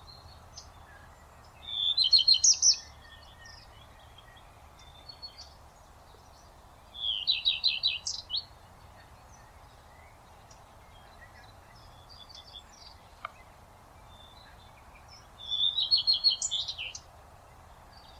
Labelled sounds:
Common Redstart (Phoenicurus phoenicurus)